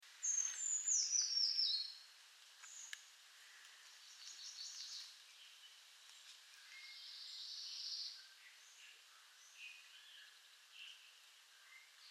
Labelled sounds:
Brown Creeper (Certhia americana)
- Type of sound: call, song
- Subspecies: albescens
- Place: Reserva de la Chara Pinta (Tufted Jay Preserve), Sinaloa, Mexico
- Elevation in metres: 2100
- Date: 2019-04-20 15:38